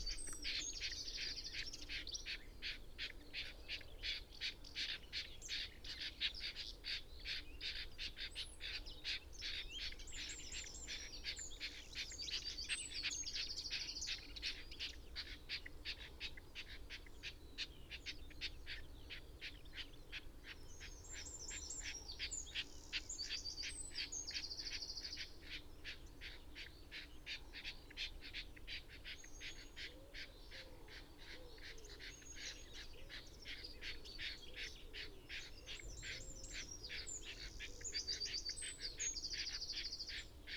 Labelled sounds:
Red-legged Partridge (Alectoris rufa)
- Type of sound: call
- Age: adult
- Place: Ryedale District (near Helperthorpe), North Yorkshire, England, United Kingdom
- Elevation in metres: 80
- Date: 2022-05-06 06:29
- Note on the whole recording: Red-legged partridge territorial call ... ... not edited ... background noise